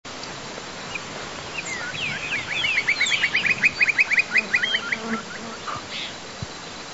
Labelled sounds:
Campo Flicker (Colaptes campestris)
- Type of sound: song
- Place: Serra da Canastra, Minas Gerais, Brazil
- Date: 1997-09-18
- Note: Luiz Fernando and Arthur Macarrao noted that this song was Colaptes campestris and not Colaptes melanochloros as originally posted. In checking the original digitized cut I found I had submitted the portion I intended to discard. I have added the omitted Colaptes melanochloros as a separate file